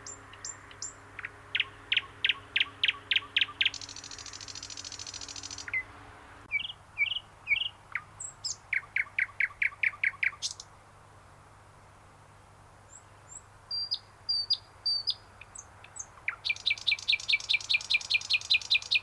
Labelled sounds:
Thrush Nightingale (Luscinia luscinia)
- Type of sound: song